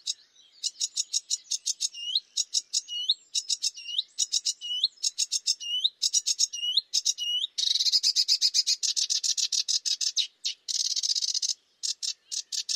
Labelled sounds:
Sedge Warbler (Acrocephalus schoenobaenus)
- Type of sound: song